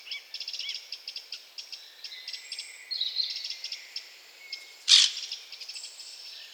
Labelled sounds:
Eurasian Jay (Garrulus glandarius)
- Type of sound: call
- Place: Kreisfreie Stadt Frankfurt am Main (near Frankfurt am Main), Darmstadt, Hessen, Germany
- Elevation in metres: 160
- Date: 2021-05-30 08:00